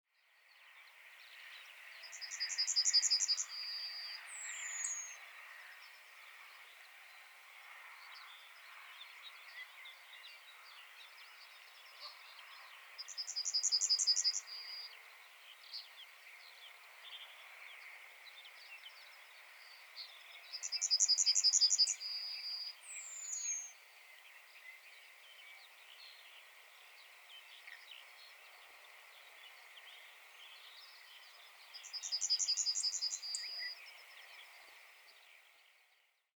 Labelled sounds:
Yellowhammer (Emberiza citrinella)
- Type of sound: song
- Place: Gmina Wiśniewo (near Kowalewo), mławski, mazowieckie, Poland
- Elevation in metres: 120
- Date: 2015-04-23 09:30